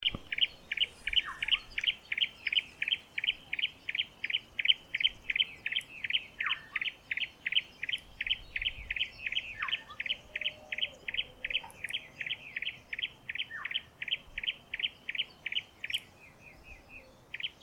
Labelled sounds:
Yellow-breasted Apalis (Apalis flavida)
- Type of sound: song
- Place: Lake Elementaita, Kenya
- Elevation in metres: 1800
- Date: 2015-06-26 12:30